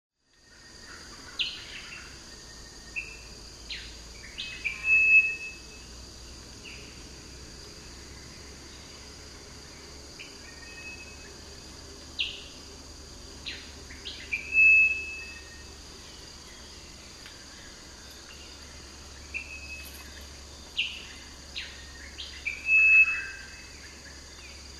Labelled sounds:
Scaly-breasted Illadopsis (Illadopsis albipectus)
- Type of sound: song
- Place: Mabira forest, Uganda
- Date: 2022-06-13 08:00
- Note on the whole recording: Rather atypical song, presumably this species rather than Pale-breasted Illadopsis